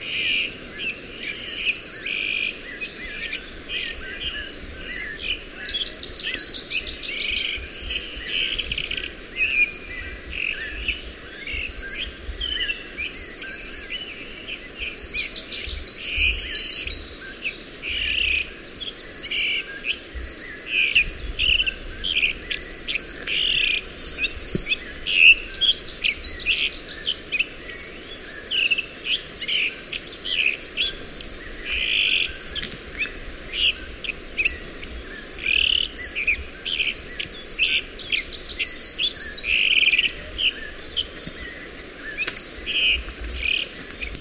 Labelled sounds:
Long-tailed Thrush (Zoothera dixoni)
- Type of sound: song